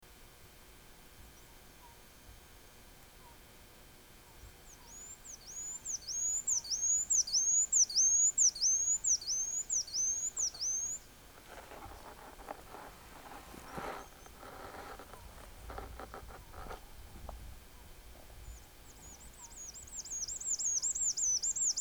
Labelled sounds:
Indochinese Bush Lark (Mirafra erythrocephala)
- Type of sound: song
- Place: Prey Srorng Community Forest, Oddar Meanchey Province, Cambodia
- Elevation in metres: 60
- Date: 2010-11-18 07:10
- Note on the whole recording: This cut is in two parts (this being the second) - the song gradually gets louder but this can only be appreciated by looking at both cuts...XC88227 is the first part